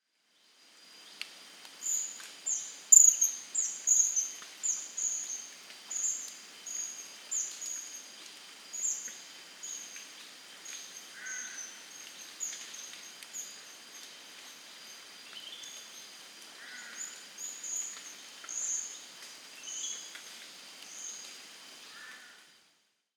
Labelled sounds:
Blue-eared Kingfisher (Alcedo meninting)
- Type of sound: song
- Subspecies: verreauxii
- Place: Ulu Muda, Kedah (nr Earth Lodge), Malaysia
- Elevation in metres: 120
- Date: 2018-03-21 08:30